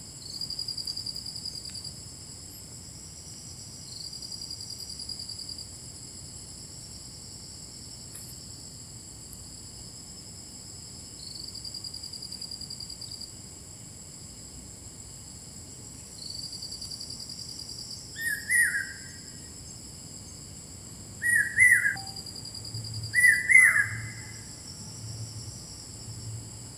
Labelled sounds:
Common Hawk-Cuckoo (Hierococcyx varius)
- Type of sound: call